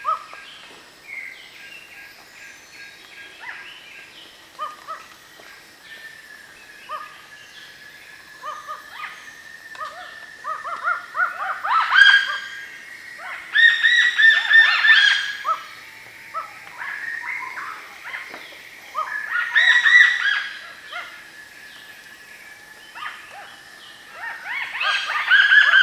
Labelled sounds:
Bushy-crested Hornbill (Anorrhinus galeritus)
- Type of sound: call